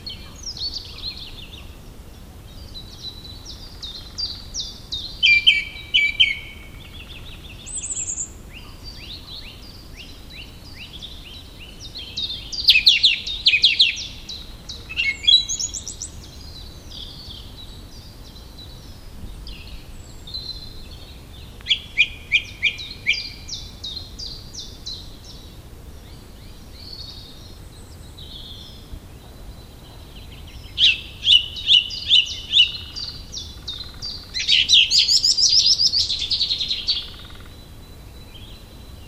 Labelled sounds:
Song Thrush (Turdus philomelos)
- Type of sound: song